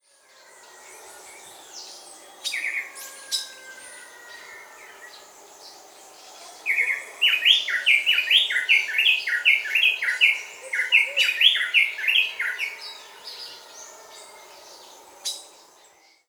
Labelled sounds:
Buff-breasted Wren (Cantorchilus leucotis)
- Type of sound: song
- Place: Kaw, débaracadère, French Guiana
- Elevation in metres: 0
- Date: 2020-01-18 09:30